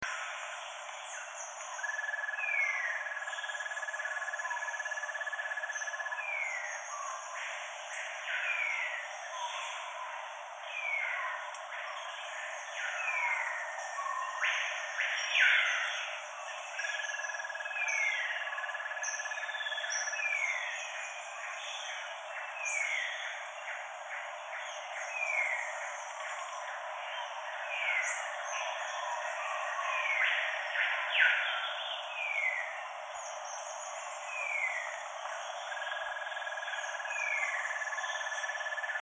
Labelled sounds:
White-necked Puffbird (Notharchus hyperrhynchus)
- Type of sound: song
- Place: Parauapebas, Para, Brazil
- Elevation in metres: 240
- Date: 2011-09-17 09:30